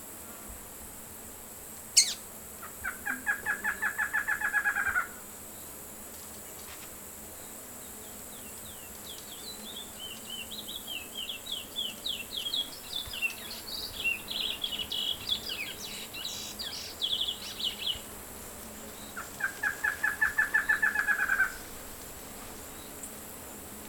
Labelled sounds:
Bar-crested Antshrike (Thamnophilus multistriatus)
- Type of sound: song